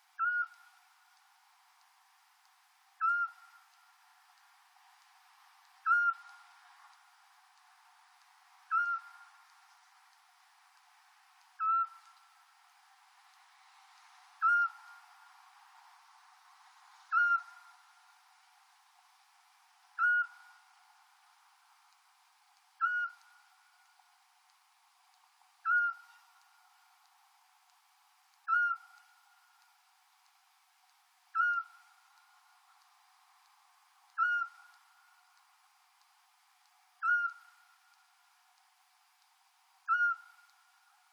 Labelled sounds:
Eurasian Scops Owl (Otus scops)
- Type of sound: song